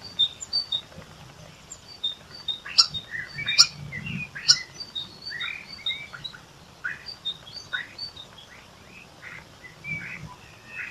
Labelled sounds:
Common Starling (Sturnus vulgaris)
- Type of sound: song